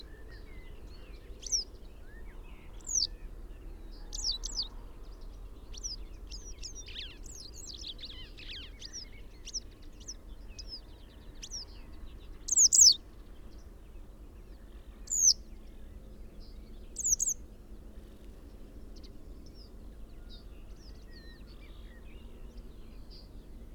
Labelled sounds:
Western Yellow Wagtail (Motacilla flava)
- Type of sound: call, song
- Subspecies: flavissima
- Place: Ryedale District (near West Lutton), North Yorkshire, England, United Kingdom
- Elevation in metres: 90
- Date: 2018-05-08 07:09